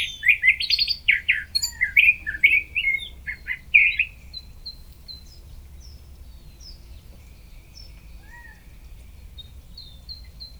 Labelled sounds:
Curve-billed Thrasher (Toxostoma curvirostre)
- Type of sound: song